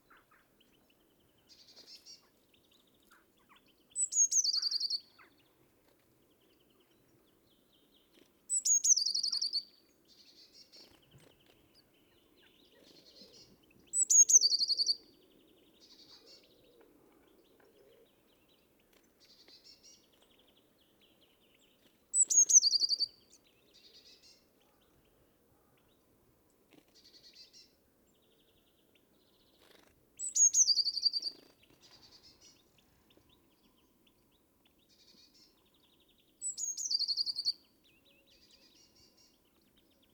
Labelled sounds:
Eurasian Blue Tit (Cyanistes caeruleus)
- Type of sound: song